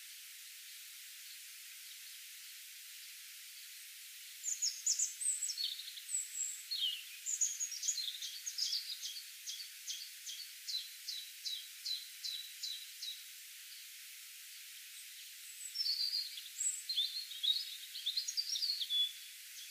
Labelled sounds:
European Robin (Erithacus rubecula)
- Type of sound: song